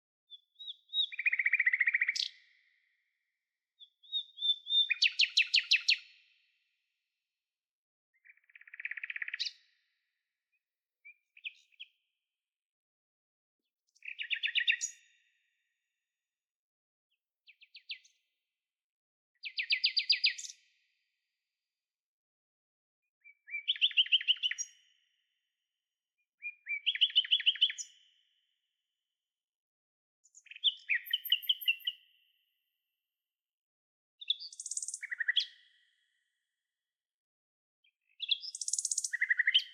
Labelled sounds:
Common Nightingale (Luscinia megarhynchos)
- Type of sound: song
- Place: Caumont-sur-Durance, Vaucluse, Provence-Alpes-Côte d'Azur, France
- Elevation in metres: 50
- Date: 2017-05-11 15:30